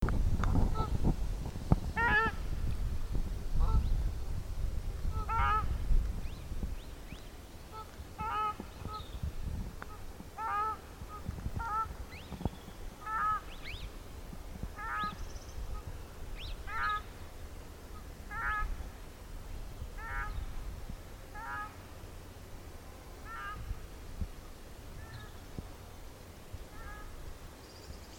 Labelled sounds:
South African Shelduck (Tadorna cana)
- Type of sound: call
- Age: adult
- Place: Welgevonden farm SE of BFN, Bloemfontein, Free State, South Africa
- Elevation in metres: 1400
- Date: 2021-05-16 10:00